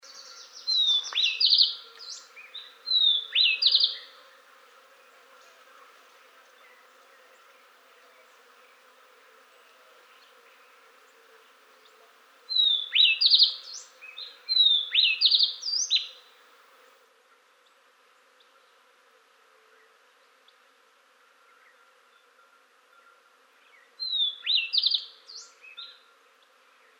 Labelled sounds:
Happy Wren (Pheugopedius felix)
- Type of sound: song
- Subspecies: sonorae
- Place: Arroyo La Aduana, Álamos, Sonora, Mexico
- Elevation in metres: 500
- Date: 2016-03-25 07:35